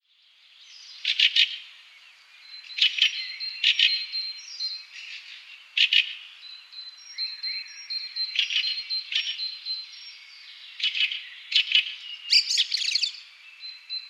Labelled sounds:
Fieldfare (Turdus pilaris)
- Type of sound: call
- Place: Myllypuro, Helsinki, Uusimaa, Finland
- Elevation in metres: 40
- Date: 2020-05-08 04:05